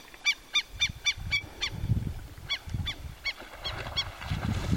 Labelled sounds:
African Wattled Lapwing (Vanellus senegallus)
- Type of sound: call
- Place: Choma, Southern, Zambia
- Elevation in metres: 1400
- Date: 2015-02-11 09:00
- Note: Calls given in flight